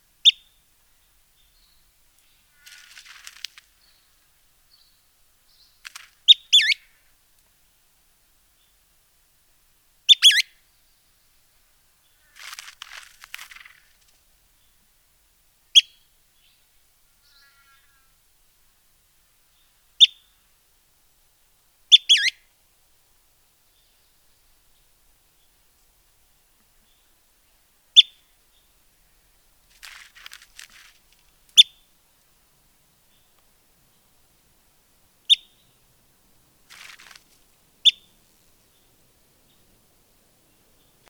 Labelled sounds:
Hammond's Flycatcher (Empidonax hammondii)
- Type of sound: call